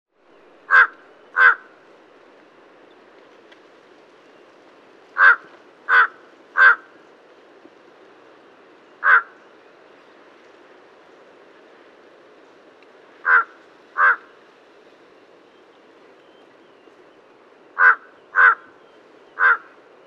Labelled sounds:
Indian Jungle Crow (Corvus culminatus)
- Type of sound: call
- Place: Horton Plains, Sri Lanka
- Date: 2016-03-24 8:30